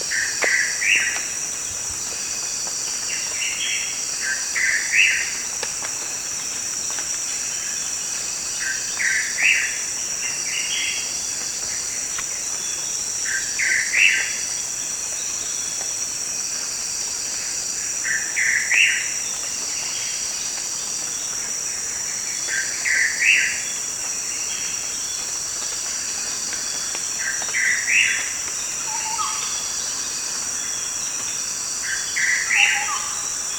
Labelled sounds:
Yellow-bearded Greenbul (Criniger olivaceus)
- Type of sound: song
- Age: adult
- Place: Ankasa NR, Ghana
- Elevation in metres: 100
- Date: 2019-11-08 08:00
- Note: A single bird - part of a small flock - calling from the canopy. This group was feeding in association with a mixed species foraging flock